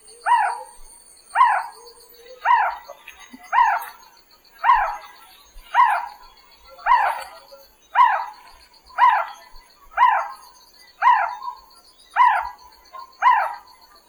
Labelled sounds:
Glittering Kingfisher (Caridonax fulgidus)